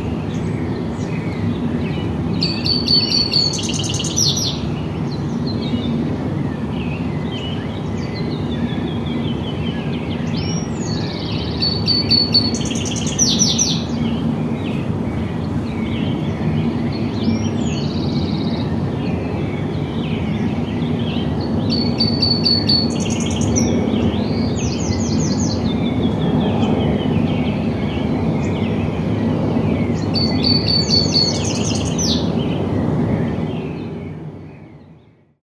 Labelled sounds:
Song Sparrow (Melospiza melodia)
- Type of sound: song